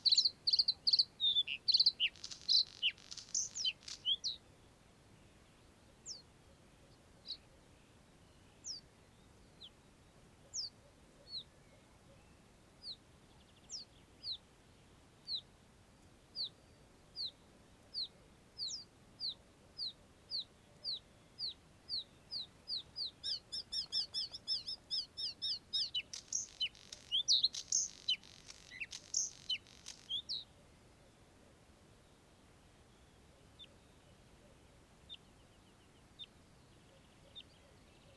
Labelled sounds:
Bluethroat (Luscinia svecica)
- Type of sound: song